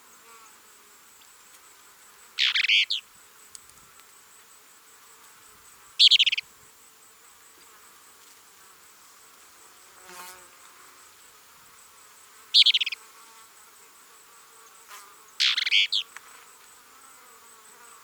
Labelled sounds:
Plain-crested Elaenia (Elaenia cristata)
- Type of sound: song